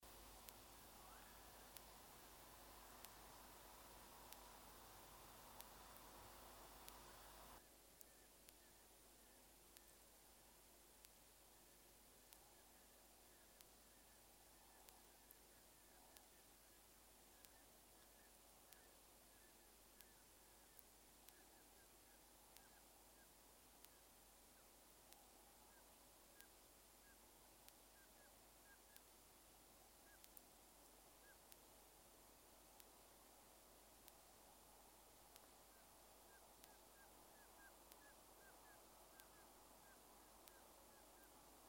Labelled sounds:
Common Scoter (Melanitta nigra)
- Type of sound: flight call
- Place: Hov, Uppsala, Uppsala län, Sweden
- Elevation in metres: 30
- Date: 2015-04-25 22:00
- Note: Several flocks pass during the night! Popping sound coming from the electric fence!